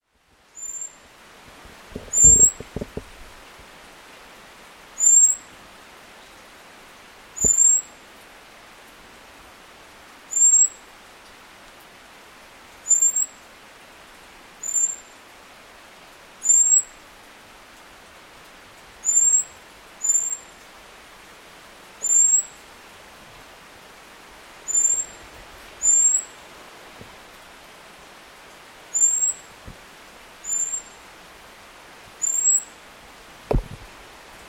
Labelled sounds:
Wrenthrush (Zeledonia coronata)
- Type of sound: call
- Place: Sevegre Lodge, San Gerardo de Dota, Costa Rica
- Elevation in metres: 2200
- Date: 2015-07-28 08:00
- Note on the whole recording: Seen eventually; calling in response to playback. Las Quebradas trail